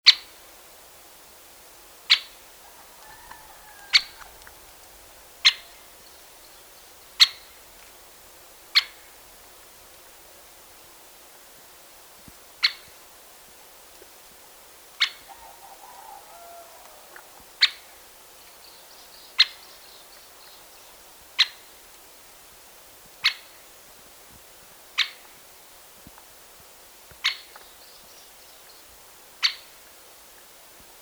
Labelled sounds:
Great Spotted Woodpecker (Dendrocopos major)
- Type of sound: call
- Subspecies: thanneri
- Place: El Juncal, Gran Canaria, Spain
- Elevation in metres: 1200
- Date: 2016-08-09